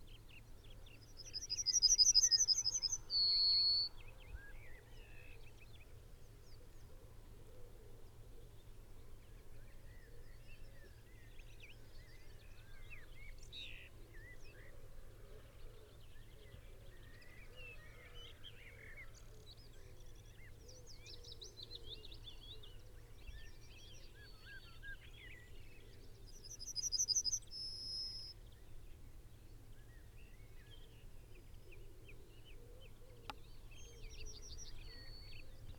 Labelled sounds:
Yellowhammer (Emberiza citrinella)
- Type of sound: song